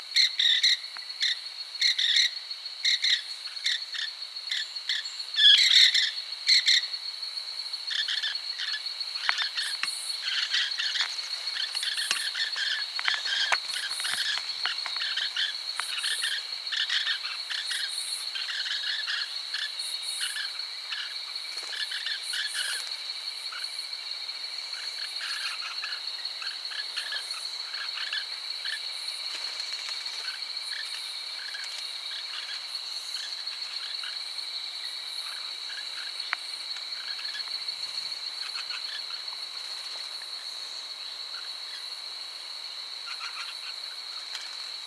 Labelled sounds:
Blue-fronted Parrotlet (Touit dilectissimus)
- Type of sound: song
- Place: Antioquia, Municipio de Yarumal, Vereda Corcovado, carretera entre el Alto de Ventanas y el Cedro, Finca Villa Nueva., Colombia
- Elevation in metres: 2100
- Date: 2013-05-23 17:50